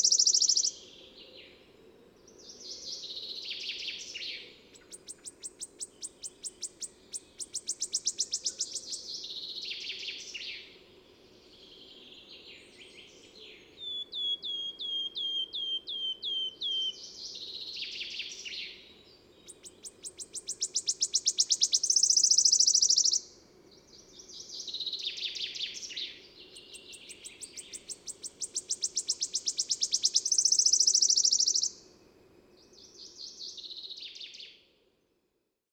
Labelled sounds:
Wood Warbler (Phylloscopus sibilatrix)
- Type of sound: song